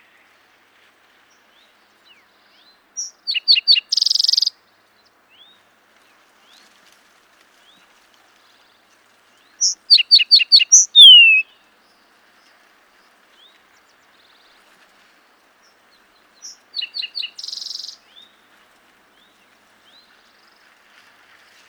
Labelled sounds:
Eastern Towhee (Pipilo erythrophthalmus)
- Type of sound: song